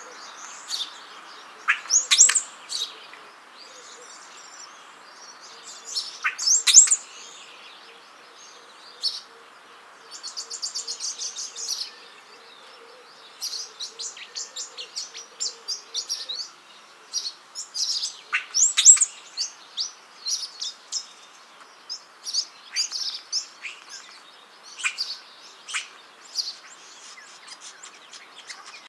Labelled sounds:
Common Starling (Sturnus vulgaris)
- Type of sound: song